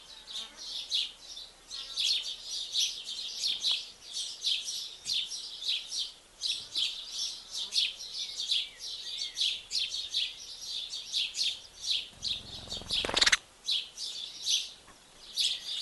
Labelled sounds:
House Sparrow (Passer domesticus)